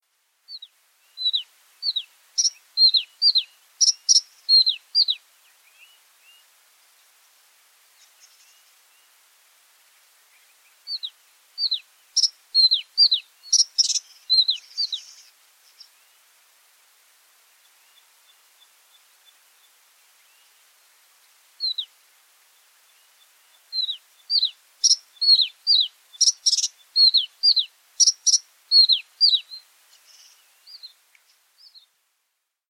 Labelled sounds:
Karoo Scrub Robin (Cercotrichas coryphoeus)
- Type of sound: song
- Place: Carlisle Bridge, Grahamstown, Western District, Eastern Cape, South Africa
- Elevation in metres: 460
- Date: 2022-03-02 07:54